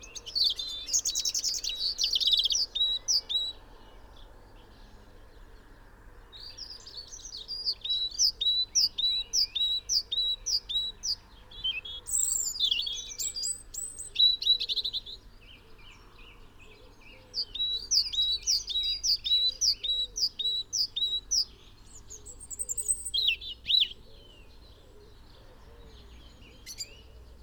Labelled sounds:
Great Tit (Parus major)
- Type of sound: song
- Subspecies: newtoni
- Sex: male
- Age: adult
- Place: Ryedale District, (near Helperthorpe), North Yorkshire, England, United Kingdom
- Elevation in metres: 80
- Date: 2021-03-02 06:47
- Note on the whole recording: Great tit song ... dpa 4060s in parabolic to MixPre3 ... not edited ... background noise